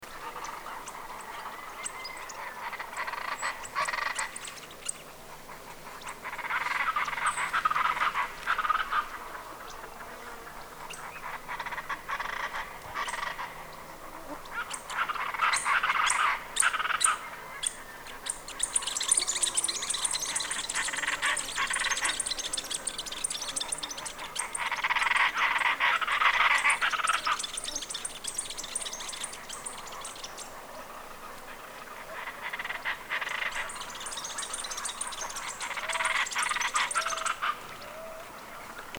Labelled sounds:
West Mexican Chachalaca (Ortalis poliocephala)
- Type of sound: song
- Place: Oaxaca: West of Tehuantepec (north of rd), Mexico
- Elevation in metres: 100
- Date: 2015-03-24 07:53